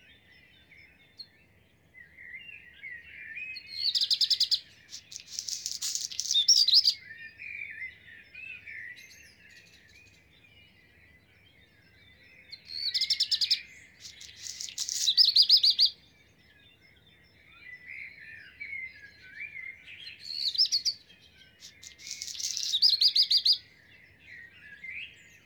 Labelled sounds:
Black Redstart (Phoenicurus ochruros)
- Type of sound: song